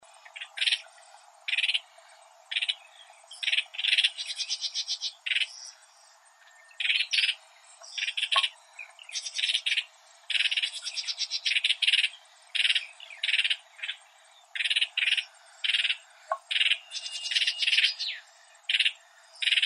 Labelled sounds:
Light-vented Bulbul (Pycnonotus sinensis)
- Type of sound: alarm call, call
- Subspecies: sinensis
- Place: JiushanIsland, Xiangshan, Ningbo Shi, Zhejiang Sheng, China
- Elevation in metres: 20
- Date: 2012-07-27 13:00